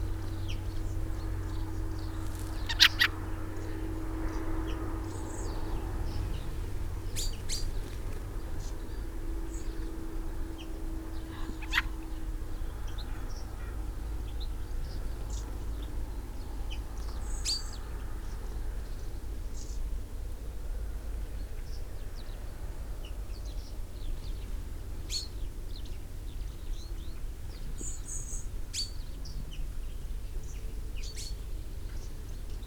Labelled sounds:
Fieldfare (Turdus pilaris)
- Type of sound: call, flight call
- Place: Ryedale District (near West Lutton), North Yorkshire, England, United Kingdom
- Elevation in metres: 100
- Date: 2011-11-19 09:14